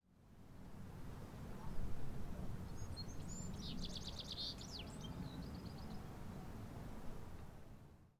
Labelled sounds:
Citril Finch (Carduelis citrinella)
- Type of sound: song
- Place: Refugi amitges, Parque Nacional de Aigüestortes, Lleida, Catalunya, Spain
- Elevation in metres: 2300
- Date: 2022-06-24 12:45